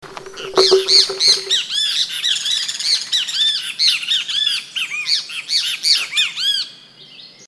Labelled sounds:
Great Kiskadee (Pitangus sulphuratus)
- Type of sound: song, couple song
- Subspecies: maximiliani
- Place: Porto Seguro, Bahia, Brazil
- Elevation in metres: 80
- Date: 2014-09-19 06:30